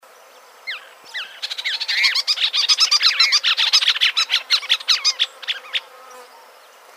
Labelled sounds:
Suiriri Flycatcher (Suiriri suiriri)
- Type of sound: song
- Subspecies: bahiae
- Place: Canudos, Bahia, Brazil
- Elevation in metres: 400
- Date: 2011-08-02 00:00